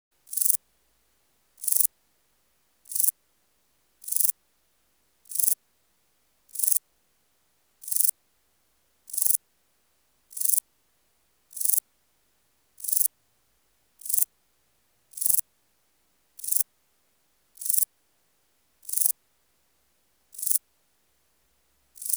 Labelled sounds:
Common Straw Grasshopper (Euchorthippus declivus)
- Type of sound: calling song
- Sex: male
- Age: adult
- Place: Cote d'Or, Orches, chalkgrassland (camping), France
- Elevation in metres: 500
- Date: 1995-08-27 01:20
- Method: studio recording
- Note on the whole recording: Individual: 1, mic att., te hard, 27,7°C, setting:3,5, social: m